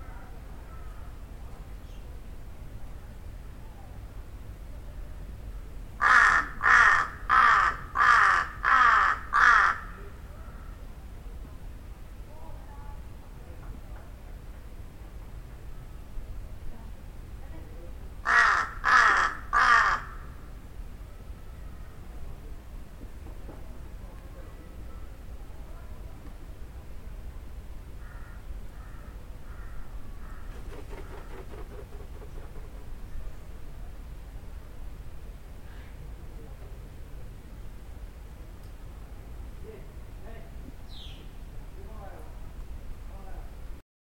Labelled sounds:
Large-billed Crow (Corvus macrorhynchos)
- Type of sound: call